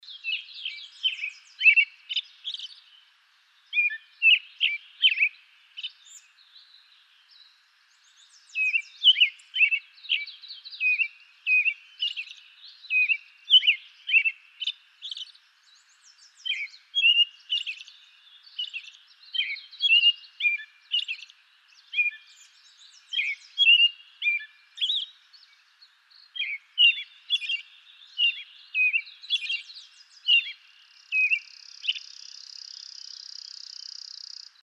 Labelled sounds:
American Robin (Turdus migratorius)
- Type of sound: song
- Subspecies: propinquus
- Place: Provo River Valley, Wasatch County, Utah, United States
- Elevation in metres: 2400
- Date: 2018-06-16 05:13